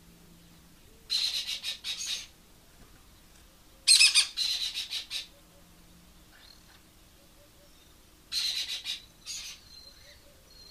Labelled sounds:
Lesser Kestrel (Falco naumanni)